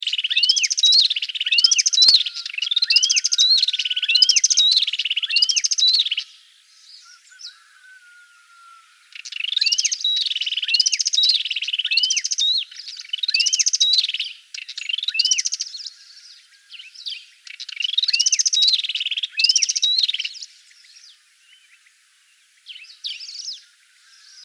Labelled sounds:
Hunter's Cisticola (Cisticola hunteri)
- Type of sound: song
- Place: Nyandarua, Kenya
- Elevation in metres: 2600
- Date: 2016-01-17 07:00
- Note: A pair of Hunter's cisticolas singing on some shrubs beside a rural road. The area is heavily cultivated. This recording was filtered using a high pass filter with a cutoff of 1500Hz to reduce wind noise